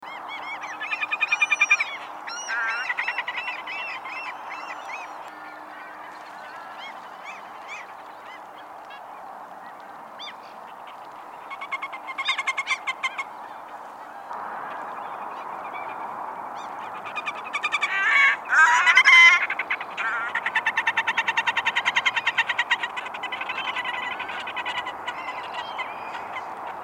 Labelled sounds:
Red-necked Grebe (Podiceps grisegena)
- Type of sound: call
- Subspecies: holbollii
- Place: Westchester Lagoon, Anchorage, Anchorage, Alaska, United States
- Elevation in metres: 0
- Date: 2015-05-28 07:12